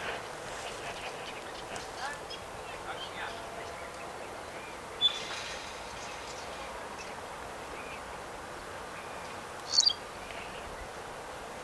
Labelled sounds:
Graceful Prinia (Prinia gracilis)